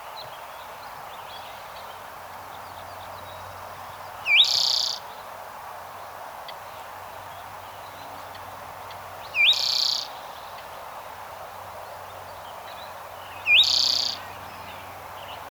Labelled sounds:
Spotted Towhee (Pipilo maculatus)
- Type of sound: song